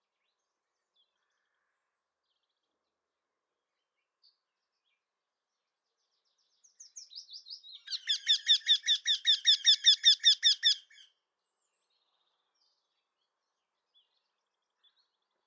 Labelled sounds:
Eurasian Wryneck (Jynx torquilla)